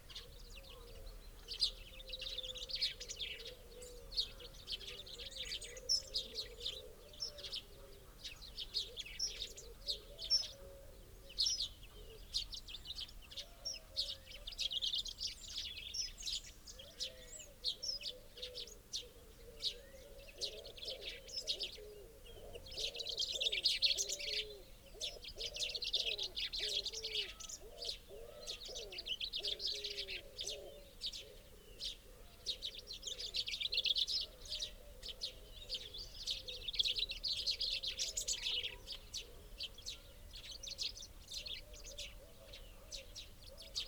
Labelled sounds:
Common Chaffinch (Fringilla coelebs)
- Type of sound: subsong
- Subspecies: coelebs
- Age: adult
- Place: Ryedale District, (near Helperthorpe), North Yorkshire, England, United Kingdom
- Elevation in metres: 80
- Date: 2021-01-31 07:58
- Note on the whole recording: Chaffinch song ... dpa 4060s to twigs to Zoom H5 ... not edited ... background noise